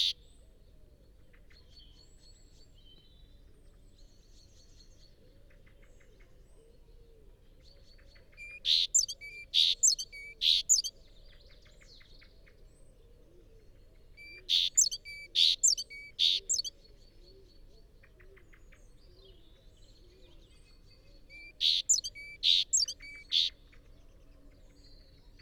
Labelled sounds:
Great Tit (Parus major)
- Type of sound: call